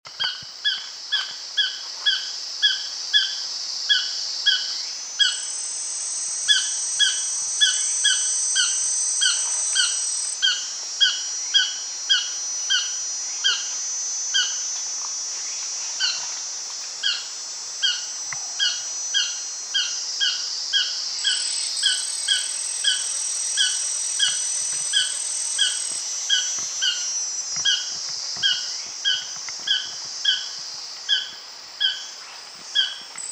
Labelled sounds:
Saffron-crested Tyrant-Manakin (Neopelma chrysocephalum)
- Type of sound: call
- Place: Mitú Cachiveira, Mitú, Colombia
- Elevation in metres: 190
- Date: 2014-02-18